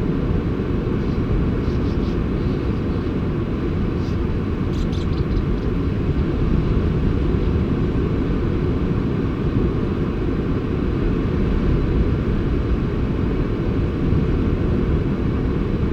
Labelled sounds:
Sand Martin (Riparia riparia)